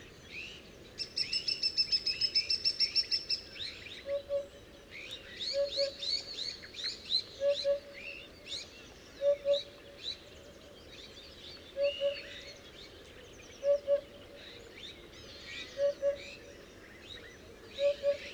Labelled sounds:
Eurasian Hoopoe (Upupa epops)
- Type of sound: song